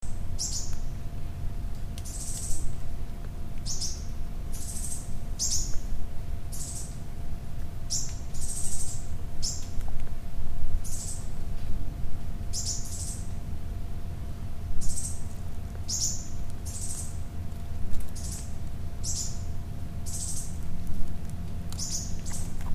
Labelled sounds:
Squamate Antbird (Myrmoderus squamosus)
- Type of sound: call
- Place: Reserva Volta Velha, Itapoá, SC, Brazil
- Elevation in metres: 0
- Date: 2016-06-09 09:00